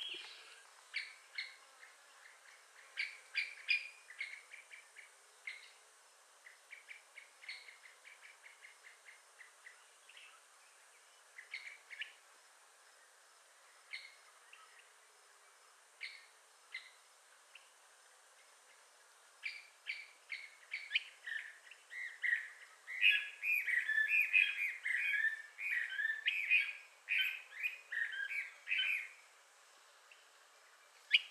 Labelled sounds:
Brown-crested Flycatcher (Myiarchus tyrannulus)